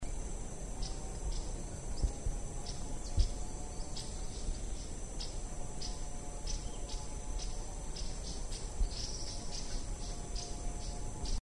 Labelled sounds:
Rufous-winged Tanager (Tangara lavinia)
- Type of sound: call
- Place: Bahía Solano, Choco, Colombia
- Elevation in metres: 20
- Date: 2012-11-22 08:30